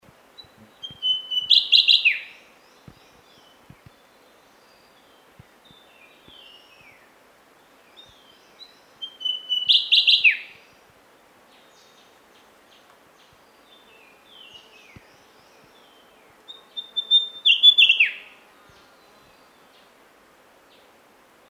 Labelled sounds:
Grey-bellied Tesia (Tesia cyaniventer)
- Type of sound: song
- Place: Baihualing, Gaoligong Shan, Yunnan, China
- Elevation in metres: 1700
- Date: 2008-05-23 11:40